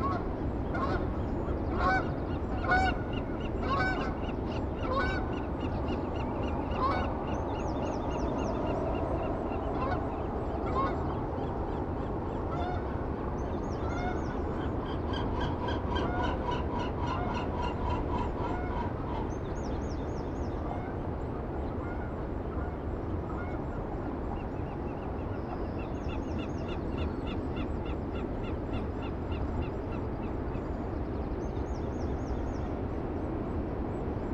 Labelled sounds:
Canada Goose (Branta canadensis)
- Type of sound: flight call